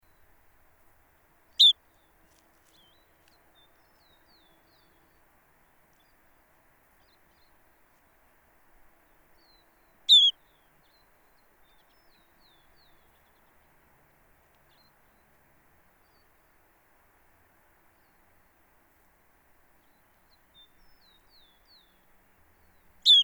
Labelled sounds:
Yellow-bridled Finch (Melanodera xanthogramma)
- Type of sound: call, song
- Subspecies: xanthogramma
- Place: Garibaldi Pass, Tierra del Fuego, Argentina
- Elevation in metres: 640
- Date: 2011-11-01 12:00
- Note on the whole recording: calls and partial song from the same bird as XC89707 at very close range in response to playback